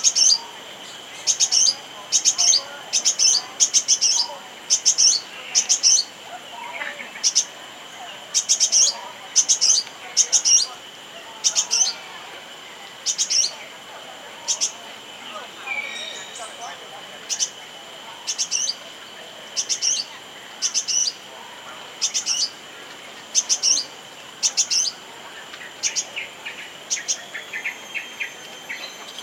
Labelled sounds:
Crimson Sunbird (Aethopyga siparaja)
- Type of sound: call